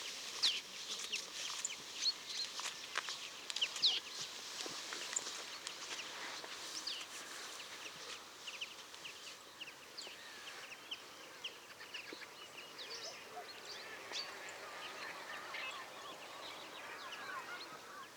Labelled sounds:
Common Reed Bunting (Emberiza schoeniclus)
- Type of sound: "tchi-ouit", flight call
- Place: Saint-Quentin-en-Tourmont, Somme, Hauts-de-France, France
- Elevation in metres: 10
- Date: 2020-10-17 07:30